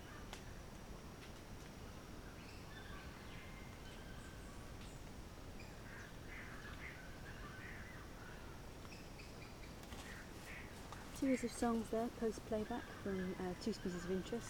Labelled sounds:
Grey Antbird (Cercomacra cinerascens)
- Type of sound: song